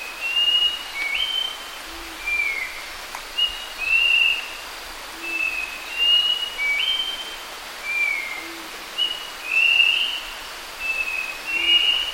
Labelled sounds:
Great Shortwing (Heinrichia calligyna)
- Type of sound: song